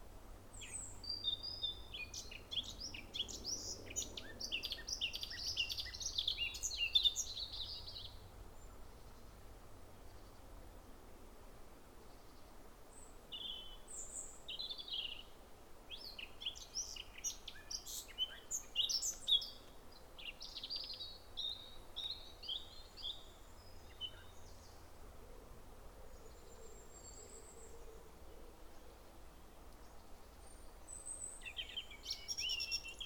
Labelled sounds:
Eurasian Blackcap (Sylvia atricapilla)
- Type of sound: song